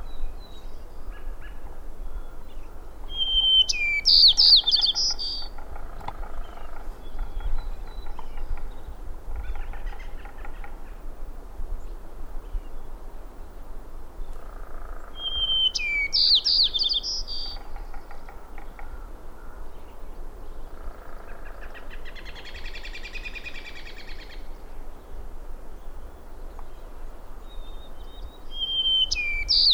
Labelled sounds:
White-crowned Sparrow (Zonotrichia leucophrys)
- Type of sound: song